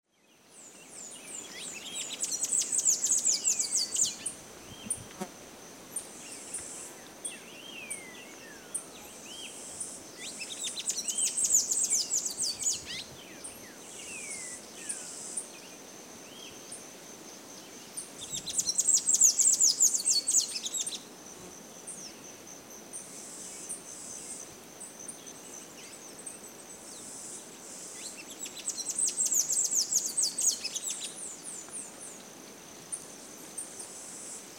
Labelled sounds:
Palm Tanager (Thraupis palmarum)
- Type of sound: song
- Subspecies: melanoptera
- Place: ACM Riberas del Zamora, Limón Indanza, Morona Santiago, Ecuador
- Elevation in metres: 650
- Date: 2014-01-23 09:00